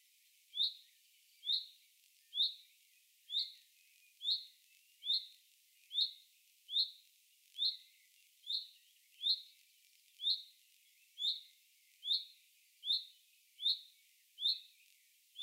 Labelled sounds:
Common Chaffinch (Fringilla coelebs)
- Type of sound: call